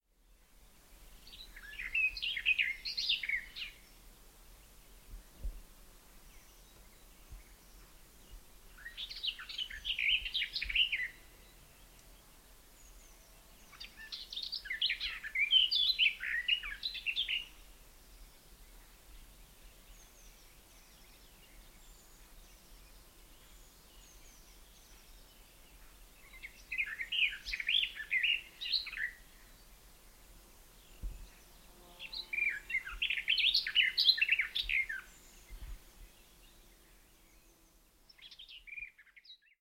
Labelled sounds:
Garden Warbler (Sylvia borin)
- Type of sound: song
- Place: Järveküla, Tarvastu Parish, Viljandi County, Estonia
- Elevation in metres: 50
- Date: 2017-07-09 08:00